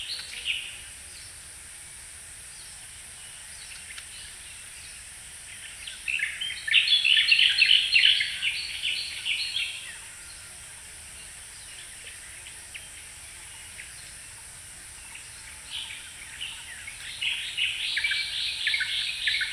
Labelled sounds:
Bronzed Drongo (Dicrurus aeneus)
- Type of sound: song